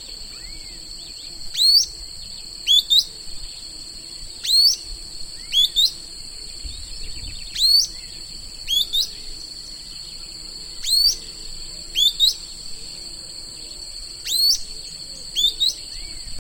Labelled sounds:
Ochre-cheeked Spinetail (Synallaxis scutata)
- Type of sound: song